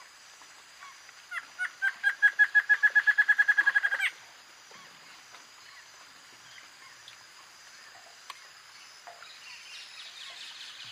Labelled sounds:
Chestnut-backed Antshrike (Thamnophilus palliatus)